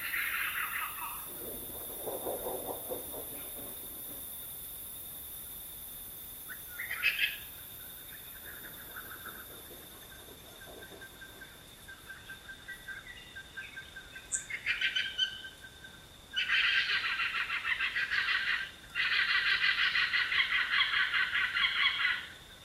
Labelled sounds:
Black-casqued Hornbill (Ceratogymna atrata)